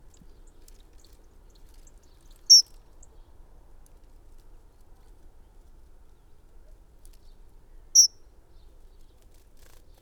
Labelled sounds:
Dunnock (Prunella modularis)
- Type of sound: call
- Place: Ryedale District (near West Lutton), North Yorkshire, England, United Kingdom
- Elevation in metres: 90
- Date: 2013-12-02 07:47